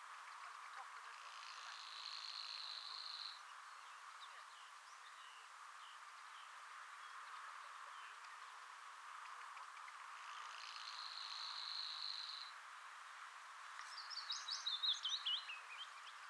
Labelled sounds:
Savi's Warbler (Locustella luscinioides)
- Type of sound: song
- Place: Kilnsea, East Riding of Yorkshire, England, United Kingdom
- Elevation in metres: 0
- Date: 2017-04-29 09:00
- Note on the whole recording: Singing vagrant male, recorded on a Dodotronic Parabolic reflector and Olympus LS-12